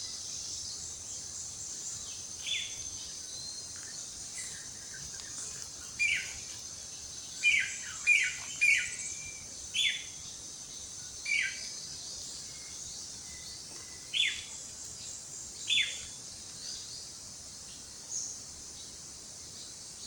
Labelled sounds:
Scarlet-rumped Cacique (Cacicus microrhynchus)
- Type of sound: song